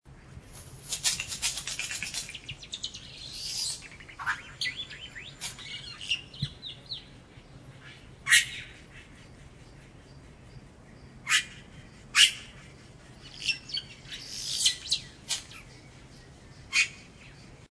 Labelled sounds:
Red-rumped Cacique (Cacicus haemorrhous)
- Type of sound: song
- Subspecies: affinis
- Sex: male
- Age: juvenile
- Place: Sendero Macuco, Parque Nacional Iguazú, Misiones, Argentina
- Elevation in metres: 190
- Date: 1999-11-01 09:00
- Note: Songs of a solitary male. Displaying 70 m from an active cacique colony in old secondary forest. Probably a subadult and its varied song seems to incorporate some mimicry